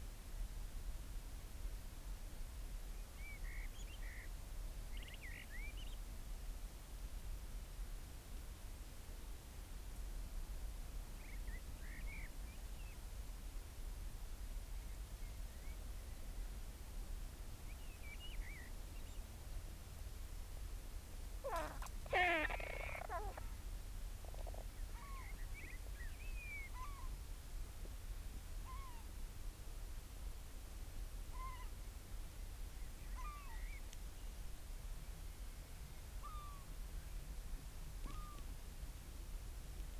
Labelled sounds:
European Storm Petrel (Hydrobates pelagicus)